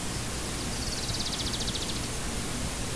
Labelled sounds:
Adelaide's Warbler (Setophaga adelaidae)
- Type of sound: song
- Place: Guanica Forest, Puerto Rico
- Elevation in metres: 20
- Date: 1994-04-27